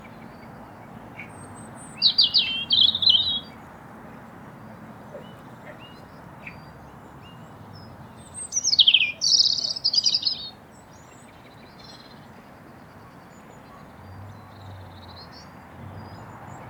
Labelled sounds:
European Robin (Erithacus rubecula)
- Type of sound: song
- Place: Great Britain (near Saint Mellons), Cardiff, Wales, United Kingdom
- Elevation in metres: 10
- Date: 2021-03-07 09:05